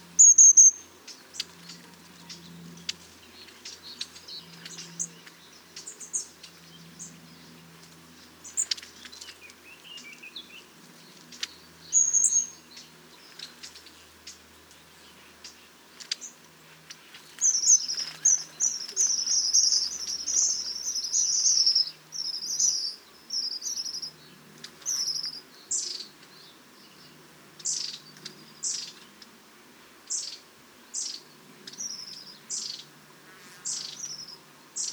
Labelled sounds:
Long-tailed Tit (Aegithalos caudatus)
- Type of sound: call